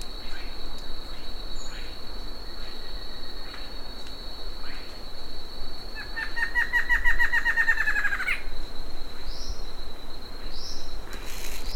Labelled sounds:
Chestnut-backed Antshrike (Thamnophilus palliatus)
- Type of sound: song